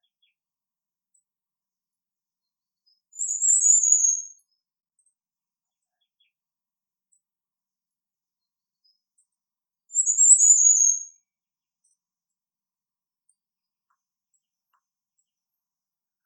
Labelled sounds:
Snowy-browed Flycatcher (Ficedula hyperythra)
- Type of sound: song
- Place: Sumatra, Gunung Kerinci, Indonesia
- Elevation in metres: 1900
- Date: 2017-08-21 11:00